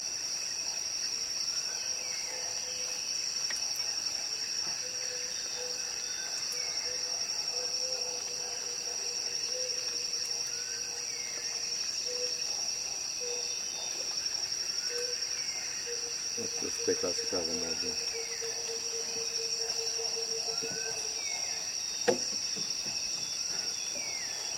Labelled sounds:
Blue-headed Wood Dove (Turtur brehmeri)
- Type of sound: song
- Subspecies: infelix
- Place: Kakum NP (walkway), Ghana
- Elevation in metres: 220
- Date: 2017-11-24 06:43
- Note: Second one in recording, with the bouncing ball ending